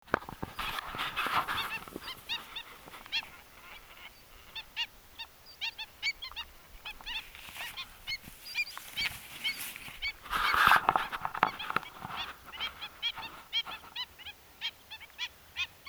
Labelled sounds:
Black-winged Stilt (Himantopus himantopus)
- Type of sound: call
- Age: adult
- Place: Soutpan area, Soutpan, Free State, South Africa
- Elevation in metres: 1200
- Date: 2022-05-01 12:30